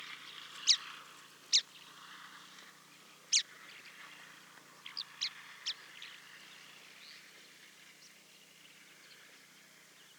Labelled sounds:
Blyth's Pipit (Anthus godlewskii)
- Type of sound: flight call
- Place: Ögiy, Ulziit, Arkhangai, Mongolia
- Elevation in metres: 1300
- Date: 2022-09-09 08:00